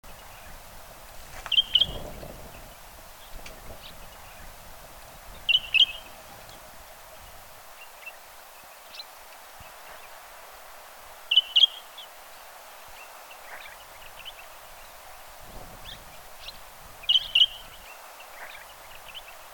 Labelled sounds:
White-eared Bulbul (Pycnonotus leucotis)
- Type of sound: call
- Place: Tal, Kutch, Gujarat, India
- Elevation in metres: 10
- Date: 2012-02-18 17:00